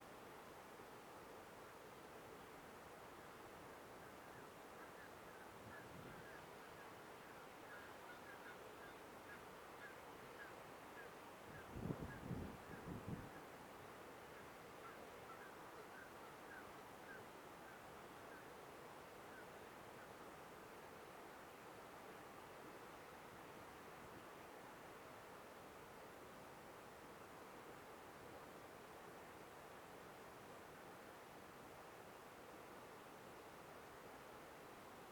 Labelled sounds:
Common Scoter (Melanitta nigra)
- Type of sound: flight call, nocturnal flight call
- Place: Mörbylånga Municipality, Kalmar län, Sweden
- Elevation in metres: 0
- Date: 2018-04-20 01:30
- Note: Nocturnal flight call, some noise reduction. An extra trumpet sound as well, Velvet Scoter?